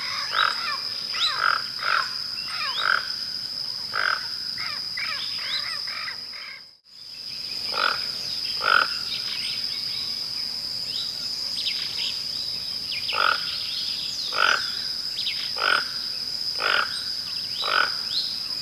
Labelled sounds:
Toco Toucan (Ramphastos toco)
- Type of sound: song